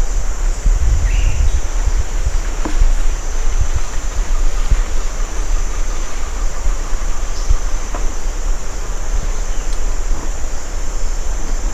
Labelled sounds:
Great Antshrike (Taraba major)
- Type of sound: song